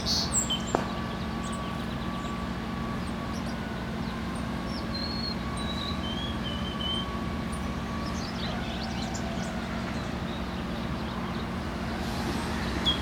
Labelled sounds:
White-throated Sparrow (Zonotrichia albicollis)
- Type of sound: song
- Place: Mountain View, Santa Clara County, California, United States
- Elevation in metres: 0
- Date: 2016-05-04 07:00
- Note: Wintering bird